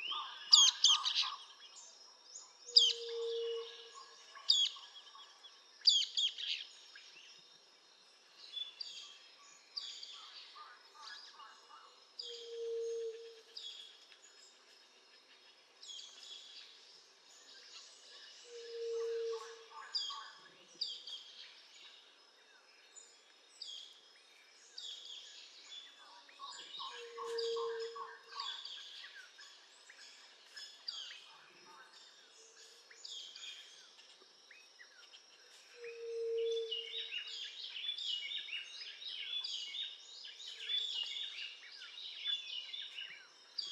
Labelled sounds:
Social Flycatcher (Myiozetetes similis)